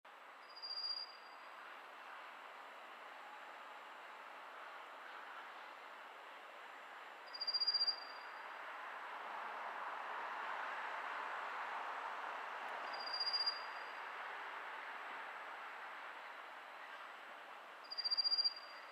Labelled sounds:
Rufous-faced Warbler (Abroscopus albogularis)
- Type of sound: song
- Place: Hangzhou Shi, Zhejiang Sheng, China
- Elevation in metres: 10
- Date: 2020-04-09 08:30
- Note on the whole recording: the bird is seen on the trees near the road and buidings